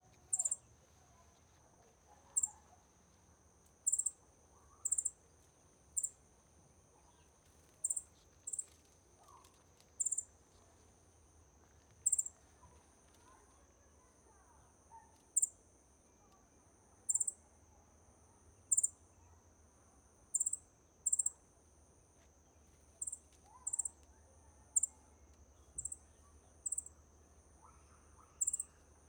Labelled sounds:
Red Fody (Foudia madagascariensis)
- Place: Sainte Suzanne, Canton de Saint-André-1, Saint-Denis, France
- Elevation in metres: 70
- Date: 2020-03-18 18:00